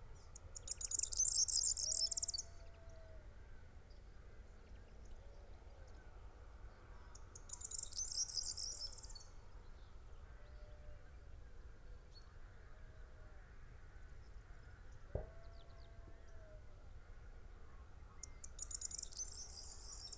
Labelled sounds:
Corn Bunting (Emberiza calandra)
- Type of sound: song